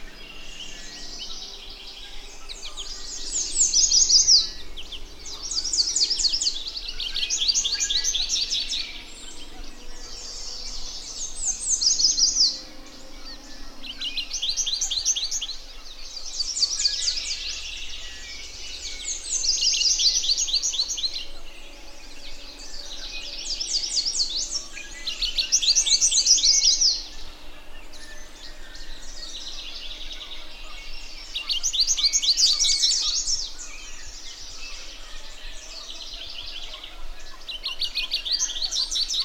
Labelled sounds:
American Goldfinch (Spinus tristis)
- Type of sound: song